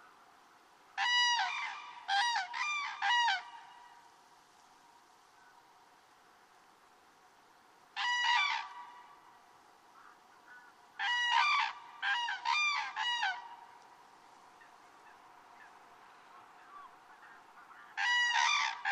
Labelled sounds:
Common Crane (Grus grus)
- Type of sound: call